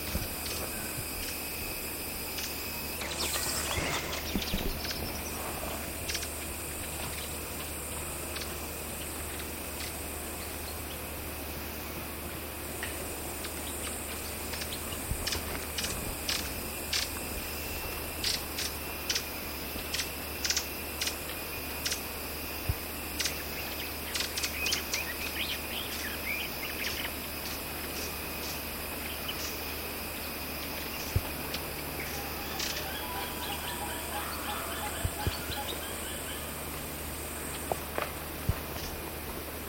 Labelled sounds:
Emperor Fairywren (Malurus cyanocephalus)
- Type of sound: song